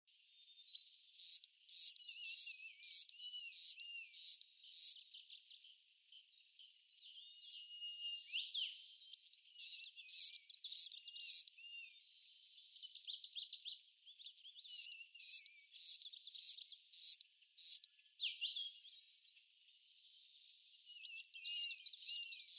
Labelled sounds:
Russet Bush Warbler (Locustella mandelli)
- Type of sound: song
- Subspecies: mandelli
- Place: O Quy Ho Road, Sa Pa, Vietnam
- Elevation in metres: 1800
- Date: 2010-03-29